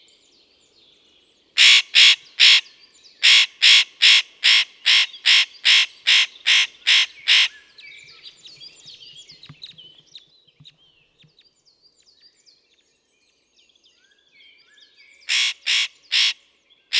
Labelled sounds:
Spotted Nutcracker (Nucifraga caryocatactes)
- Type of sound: call
- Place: La Chaumusse, Jura, Bourgogne-Franche-Comté, France
- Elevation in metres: 800
- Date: 2021-04-25 07:00